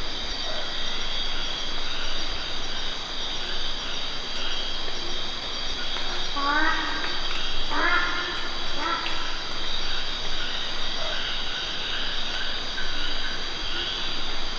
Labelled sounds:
Collared Brushturkey (Talegalla jobiensis)
- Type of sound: song